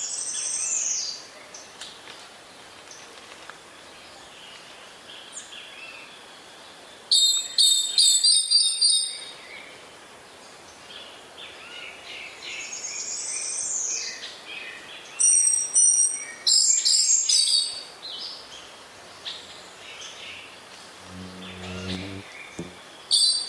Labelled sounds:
Blacksmith Thrush (Turdus subalaris)
- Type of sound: song